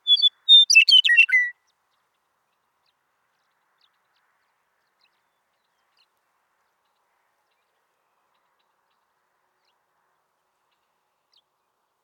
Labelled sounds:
Western Meadowlark (Sturnella neglecta)
- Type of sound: song